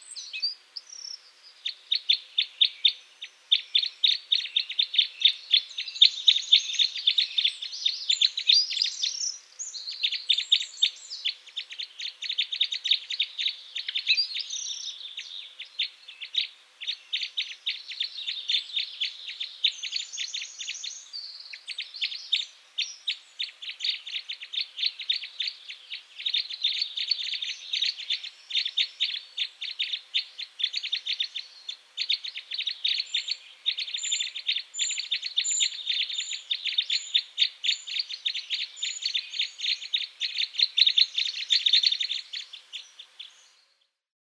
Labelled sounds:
Red Crossbill (Loxia curvirostra)